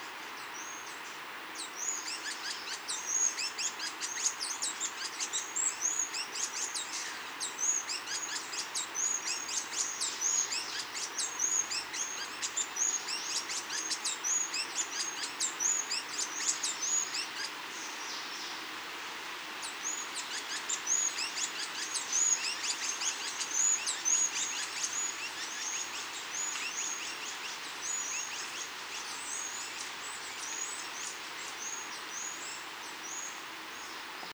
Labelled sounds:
Dusky-throated Hermit (Phaethornis squalidus)
- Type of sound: song